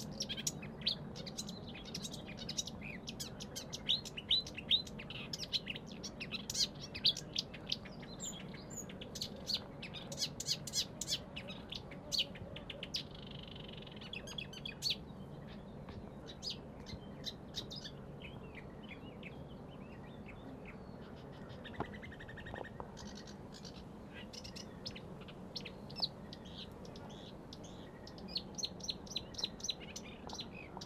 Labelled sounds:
Marsh Warbler (Acrocephalus palustris)
- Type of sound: song